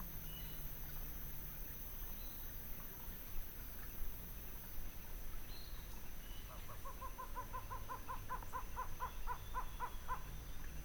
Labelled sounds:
Slaty-tailed Trogon (Trogon massena)
- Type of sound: song